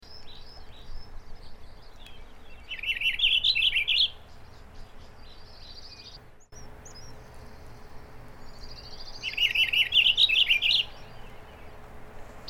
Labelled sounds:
Purple Finch (Haemorhous purpureus)
- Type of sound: song
- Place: Swan Lake, Victoria, Vancouver Island, BC, Canada
- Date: 2013-04-30 10:58